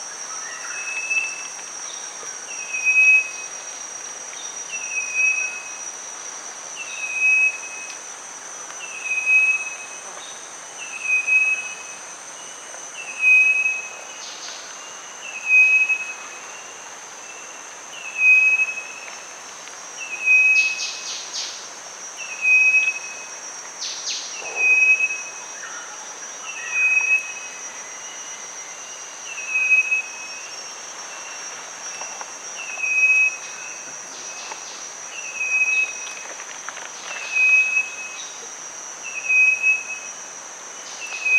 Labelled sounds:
Striped Wren-Babbler (Kenopia striata)
- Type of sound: song
- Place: Taman Negara, Pahang, Malaysia
- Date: 2019-04-20 13:38